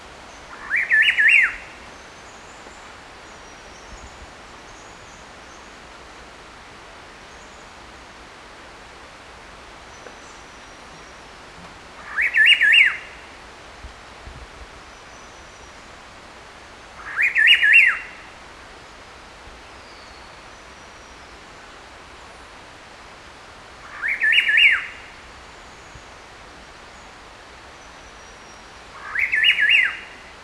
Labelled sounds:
Malayan Laughingthrush (Trochalopteron peninsulae)
- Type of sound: song